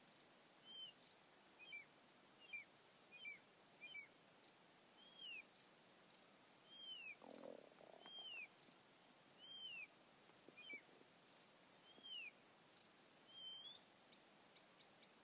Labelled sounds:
Blyth's Reed Warbler (Acrocephalus dumetorum)
- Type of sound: song